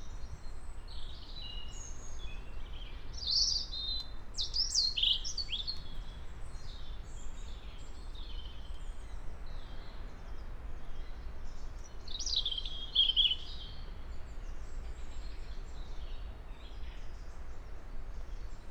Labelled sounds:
European Robin (Erithacus rubecula)
- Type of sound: song